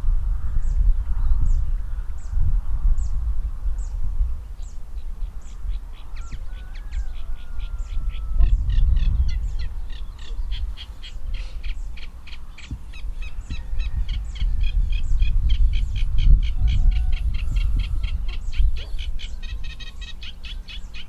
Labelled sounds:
Eurasian Reed Warbler (Acrocephalus scirpaceus)
- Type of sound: song